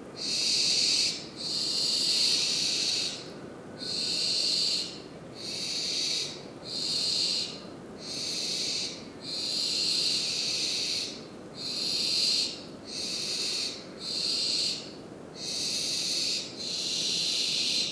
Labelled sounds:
Western Barn Owl (Tyto alba)